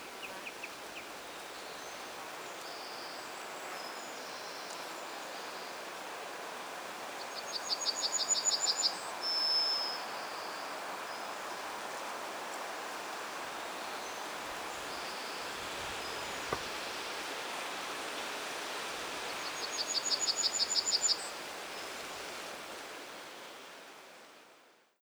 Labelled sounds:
Yellowhammer (Emberiza citrinella)
- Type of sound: song